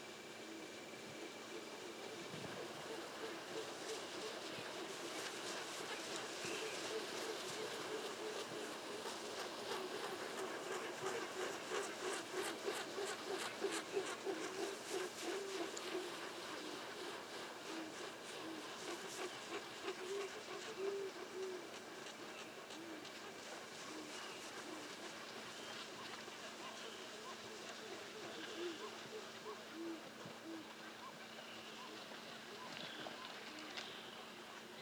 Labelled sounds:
Turkey Vulture (Cathartes aura)
- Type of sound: wingbeats as flushing
- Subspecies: meridionalis
- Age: adult
- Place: Las Cienegas National Conservation Area (Empire Gulch), Pima County, Arizona, United States
- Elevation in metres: 1400
- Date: 2022-09-24 05:41
- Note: roosting flock of about 60 took off after being disturbed by ?, this recording of wingbeats, loudest after about 0:12, as they looped back over me and returned to the roost area (tall, dead cottonwoods in the riparian)